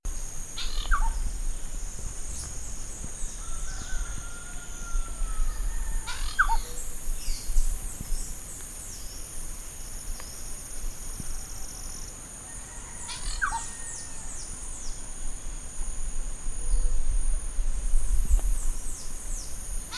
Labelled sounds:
Black-bellied Wren (Pheugopedius fasciatoventris)
- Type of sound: song
- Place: Sansón Abajo, Darién, Panama
- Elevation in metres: 40
- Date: 2018-02-01 08:46
- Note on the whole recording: A little "we-do" song as the bird foraged